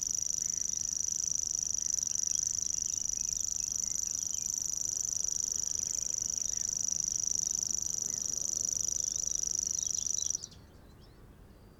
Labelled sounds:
Common Grasshopper Warbler (Locustella naevia)
- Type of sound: song